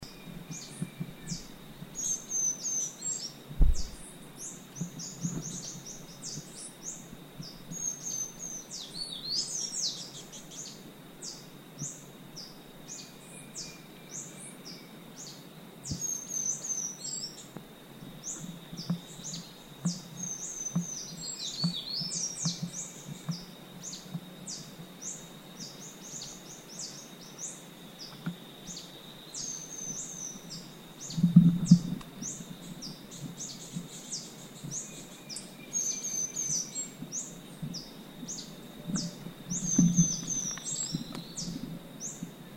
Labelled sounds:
Chestnut-headed Tanager (Thlypopsis pyrrhocoma)
- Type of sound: song
- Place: Serra do Lopo, Extrema, Minas Gerais State, Brazil
- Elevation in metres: 1600
- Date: 2011-01-27 07:00